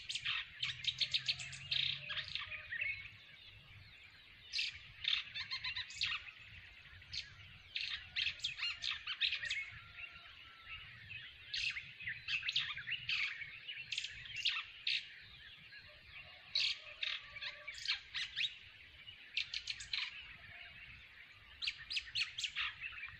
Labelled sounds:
White-browed Sparrow-Weaver (Plocepasser mahali)
- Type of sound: song